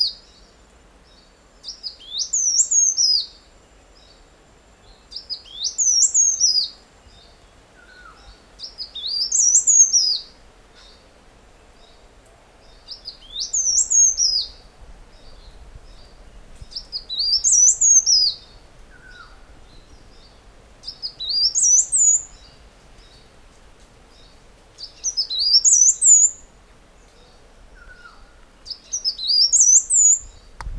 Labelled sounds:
Rote Leaf Warbler (Phylloscopus rotiensis)
- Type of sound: song